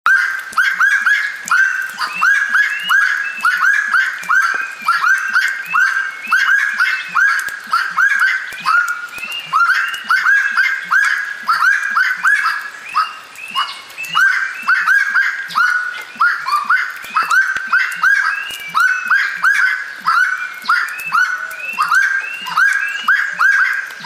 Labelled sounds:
Slaty-breasted Wood Rail (Aramides saracura)
- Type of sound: song
- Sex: female, male
- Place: Vila residencial usina GPS Copel, Antonina, Paraná, Brazil
- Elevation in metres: 130
- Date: 2017-11-06 16:02